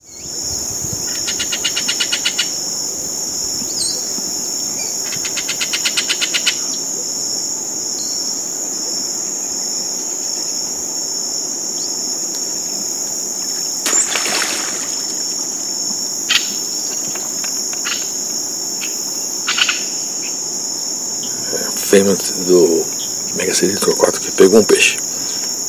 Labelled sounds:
Ringed Kingfisher (Megaceryle torquata)
- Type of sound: alarm call
- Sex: female
- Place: Comandatuba Island, Una, Bahia, Brazil
- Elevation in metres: 0
- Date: 2013-01-30 09:00
- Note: Female preched near the lagoon